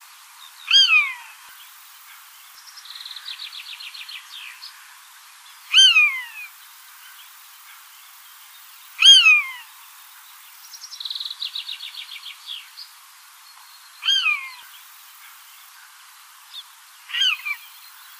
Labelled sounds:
Common Buzzard (Buteo buteo)
- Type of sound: call
- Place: Baziège, Haute-Garonne, Midi-Pyrénées, France
- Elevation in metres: 200
- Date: 2013-07-14 09:00
- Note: The Bird who shouted was perched on an electric pole, very visible,about 40 meters of me